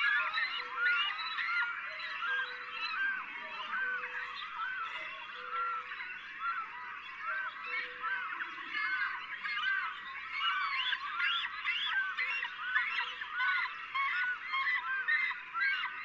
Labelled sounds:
Great Cormorant (Phalacrocorax carbo)